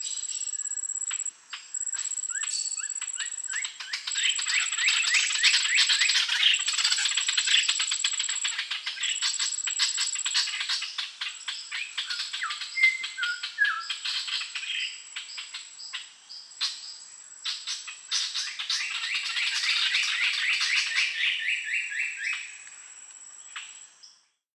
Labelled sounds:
Black-cheeked Ant Tanager (Habia atrimaxillaris)
- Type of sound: call